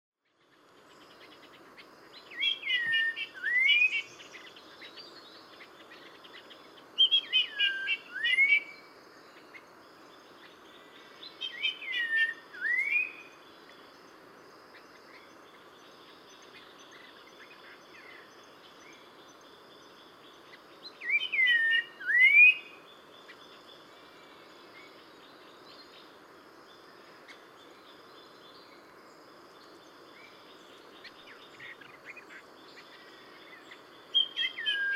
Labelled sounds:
Tanzanian Illadopsis (Illadopsis distans)
- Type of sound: song
- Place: East Usambara lowland forest, Tanga, Tanzania
- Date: 2019-11-06 07:00